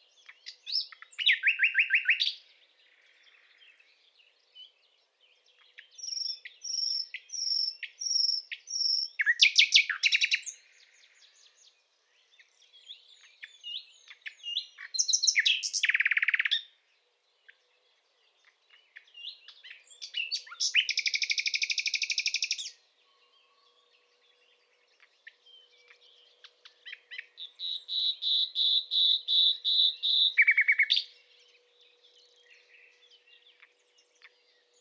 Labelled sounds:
Common Nightingale (Luscinia megarhynchos)
- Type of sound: song